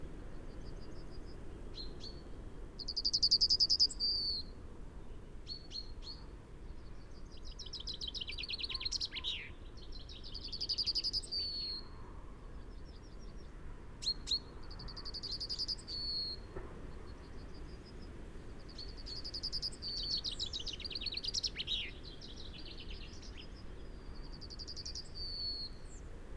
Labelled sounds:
Common Chaffinch (Fringilla coelebs)
- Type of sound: call, song
- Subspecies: coelebs
- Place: Great Britain (near Helperthorpe), North Yorkshire, England, United Kingdom
- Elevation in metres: 80
- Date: 2019-02-18 06:35
- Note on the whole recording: Chaffinch song ... call ... not filtered ... parabolic ... background noise